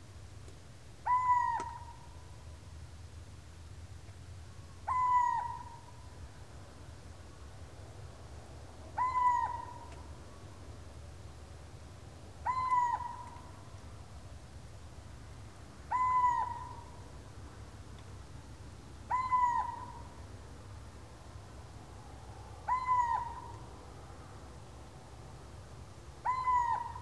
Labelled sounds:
Little Owl (Athene noctua)